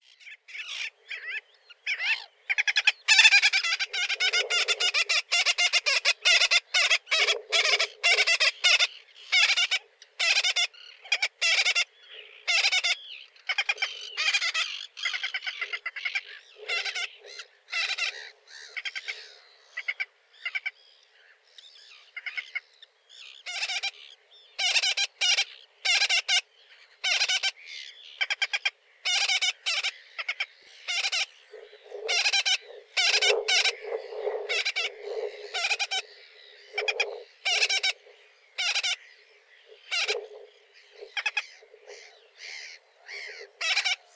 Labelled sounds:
Gull-billed Tern (Gelochelidon nilotica)
- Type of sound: alarm call, call, flight call
- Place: Neufelder Koog, Dithmarschen, Schleswig-Holstein, Germany
- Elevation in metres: 0
- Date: 2013-07-18 10:00